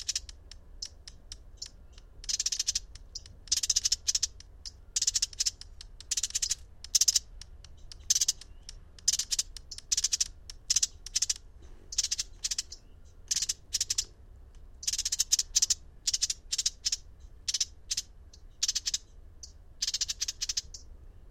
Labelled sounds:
Sinaloa Wren (Thryophilus sinaloa)
- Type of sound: call